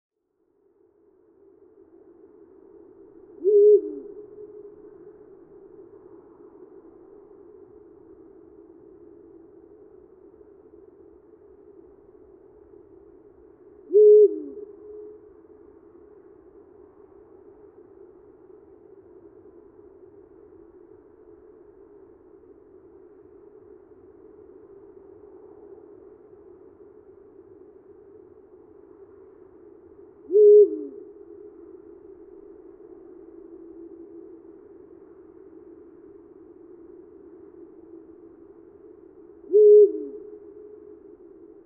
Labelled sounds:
Eurasian Eagle-Owl (Bubo bubo)
- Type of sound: song
- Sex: male
- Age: adult
- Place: Vinderup, Holstebro Municipality, Central Denmark Region, Denmark
- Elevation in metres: 0
- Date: 2024-01-25 18:35
- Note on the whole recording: Traffic- and wind noise reduced through EQ